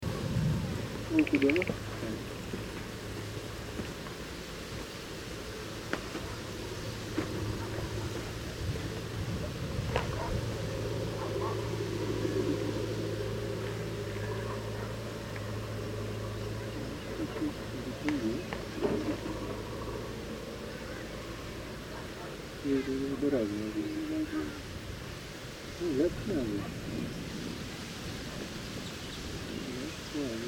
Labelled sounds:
Lesser Florican (Sypheotides indicus)
- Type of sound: flight call, song
- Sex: male
- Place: Shokaliya village outskirts, Ajmer District, India
- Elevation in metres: 400
- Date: 2018-07-23 16:30